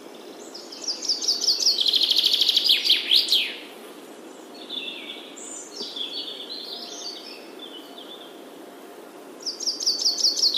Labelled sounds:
Common Chaffinch (Fringilla coelebs)
- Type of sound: song